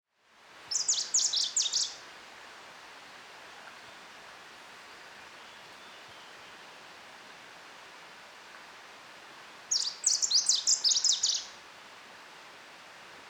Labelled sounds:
Green Warbler (Phylloscopus nitidus)
- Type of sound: song
- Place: Makarud, Mazandaran Province, Iran
- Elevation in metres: 1400
- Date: 2022-04-20 10:00